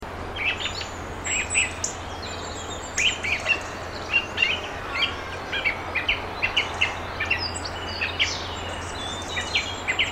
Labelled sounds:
Song Thrush (Turdus philomelos)
- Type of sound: subsong
- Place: Sisalde, Ames, A Coruña, Galicia, Spain
- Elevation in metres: 30
- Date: 2022-01-03 10:30